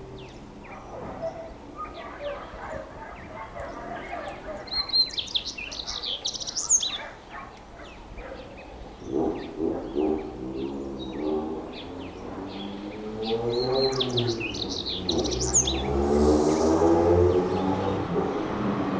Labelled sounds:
Yellow Canary (Crithagra flaviventris)
- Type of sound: song